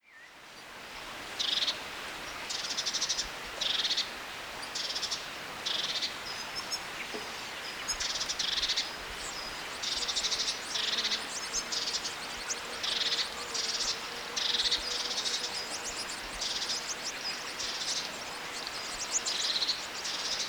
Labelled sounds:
African Blue Tit (Cyanistes teneriffae)
- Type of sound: alarm call, begging call, call
- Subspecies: ultramarinus
- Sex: female, male
- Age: juvenile
- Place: Ain Draham, Jendouba, Tunisia
- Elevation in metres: 650
- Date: 2015-05-13 10:30
- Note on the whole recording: A pair calling and alarming at the entrance of thier nest (a hollow branch of an oak tree), while the pullies are begging for food. The reason of their anxiety was a Cuckoo (Cuculus canorus) wandering nearby